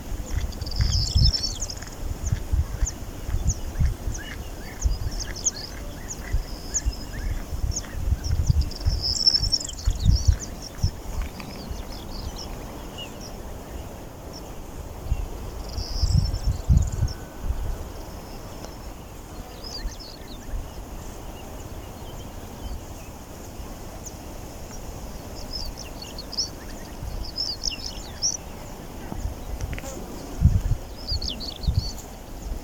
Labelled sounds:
European Stonechat (Saxicola rubicola)
- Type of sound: song
- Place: Trissino, Provincia di Vicenza, Veneto, Italy
- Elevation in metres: 120
- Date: 2020-05-26 10:30